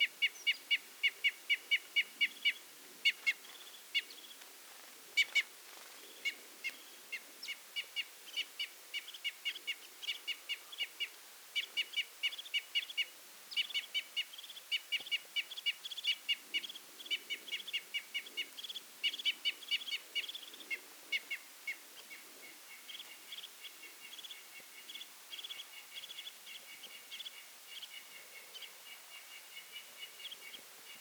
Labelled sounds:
Red Crossbill (Loxia curvirostra)
- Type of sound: alarm call, call
- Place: Bellefontaine, Jura, Bourgogne-Franche-Comté, France
- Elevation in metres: 1200
- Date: 2021-01-01 08:00